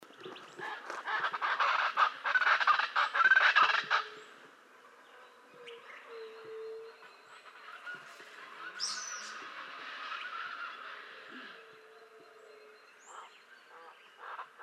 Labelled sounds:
Rufous-bellied Chachalaca (Ortalis wagleri)
- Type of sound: song
- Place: Cañón Cieneguilla, Alamos, Sonora, MX, Mexico
- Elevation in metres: 400
- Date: 2018-05-14 07:14
- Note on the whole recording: multiple groups, focused on one except a different one on mic